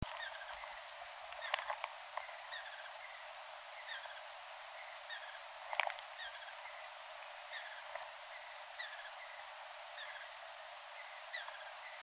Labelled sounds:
Brazilian Ruby (Clytolaema rubricauda)
- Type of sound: call
- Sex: male
- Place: Santo Antônio do Pinhal, São Paulo, Brazil
- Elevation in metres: 1000
- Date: 2011-06-25 11:00